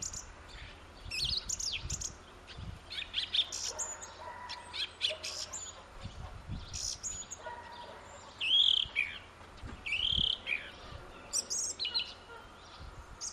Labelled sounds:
Song Thrush (Turdus philomelos)
- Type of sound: song